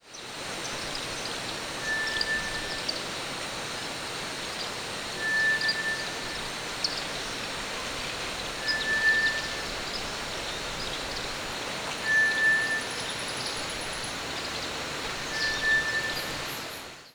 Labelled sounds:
Cinereous Tinamou (Crypturellus cinereus)
- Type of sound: song
- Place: Pastaza, Ecuador
- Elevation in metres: 750
- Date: 2015-02-14 14:00
- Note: Many thanks to Dan Lane for the identifications. Inside the forest. Sennheiser ME66 + K6 + FEL 3.5 MX + Sony PCM-M10; fade in/out with Audacity